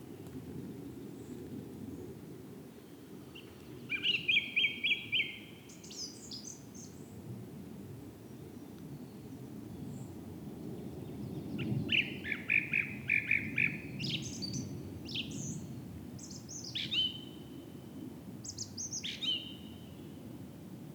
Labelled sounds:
Song Thrush (Turdus philomelos)
- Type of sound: song